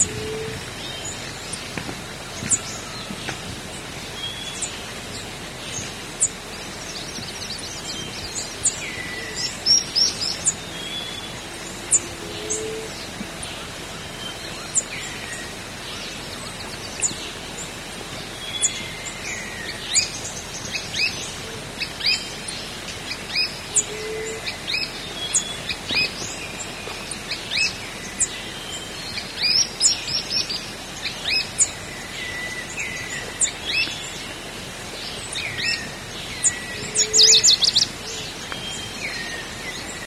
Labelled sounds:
Pale-headed Brushfinch (Atlapetes pallidiceps)
- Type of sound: song